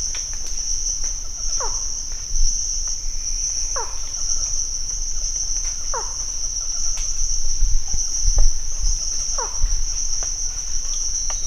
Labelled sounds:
Cryptic Forest Falcon (Micrastur mintoni)